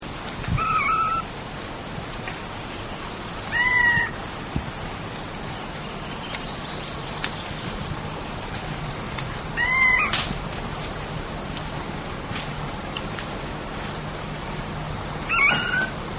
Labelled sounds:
Upland Antshrike (Thamnophilus aroyae)
- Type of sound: alarm call
- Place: Cerro Asunta Pata, La Paz, Bolivia
- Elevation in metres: 850
- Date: 1997-06-06 9:34
- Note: A male. At 1350 m